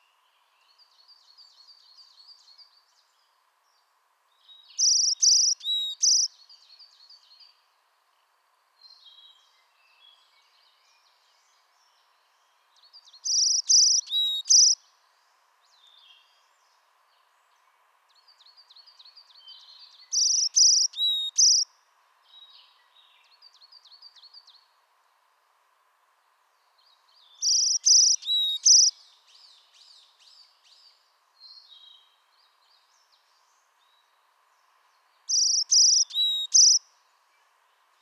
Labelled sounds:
Varied Tit (Sittiparus varius)
- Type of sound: song